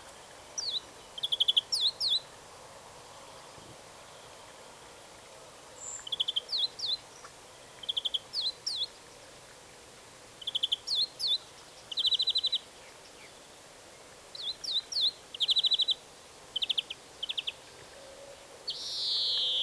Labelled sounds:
European Greenfinch (Chloris chloris)
- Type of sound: song